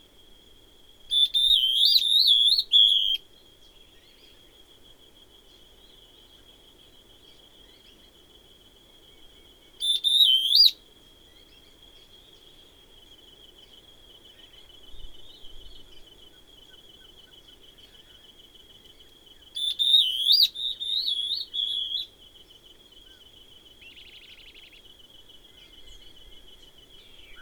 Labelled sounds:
Stripe-backed Antbird (Myrmorchilus strigilatus)